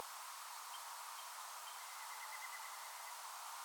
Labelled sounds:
Little Grebe (Tachybaptus ruficollis)
- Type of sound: flight call
- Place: Maarn, Utrechtse Heuvelrug, Utrecht, Netherlands
- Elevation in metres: 10
- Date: 2017-06-27 01:30